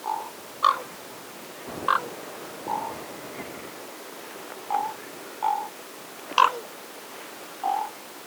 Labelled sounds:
Northern Raven (Corvus corax)
- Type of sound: alarm call, call, flight call
- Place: Westfjords Region, Iceland
- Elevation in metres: 280
- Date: 2018-07-24 07:30